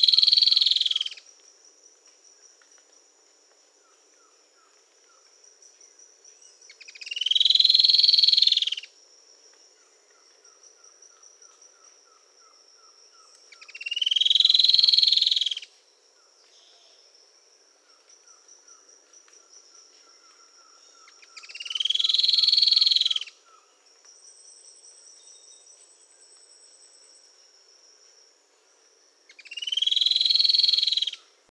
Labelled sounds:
Rufous-tailed Xenops (Microxenops milleri)
- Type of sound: song